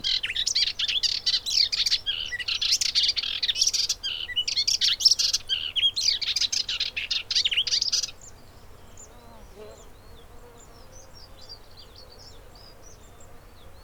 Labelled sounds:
Melodious Warbler (Hippolais polyglotta)
- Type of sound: song
- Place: Pointe d'Aiguillon (near L'Aiguillon-la-Presqu'ile), Vendée, Pays de la Loire, France
- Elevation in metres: 0
- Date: 2022-06-10 12:00
- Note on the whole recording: Hidden in a bush